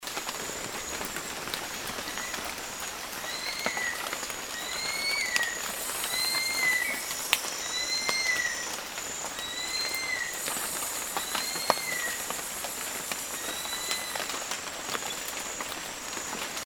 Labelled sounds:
Slate-colored Hawk (Buteogallus schistaceus)
- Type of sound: call
- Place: Bosque Vda Las Delicias - Piamonte, Cauca, Colombia
- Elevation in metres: 260
- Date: 2021-07-24 09:00